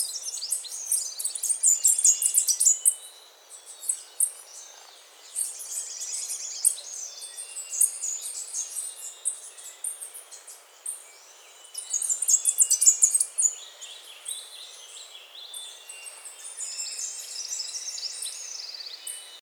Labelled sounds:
Black-cheeked Warbler (Basileuterus melanogenys)
- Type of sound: song?